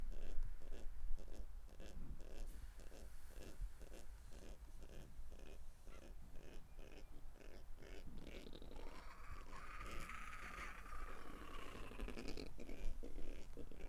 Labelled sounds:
Northern Giant Petrel (Macronectes halli)
- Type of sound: call
- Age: adult, juvenile
- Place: Pointe du Morne, France
- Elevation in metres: 10
- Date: 2020-12-06 16:00
- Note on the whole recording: cri de quémande (son en continu dans l'enregistrement) de la part du poussin? + souffle Elephant seal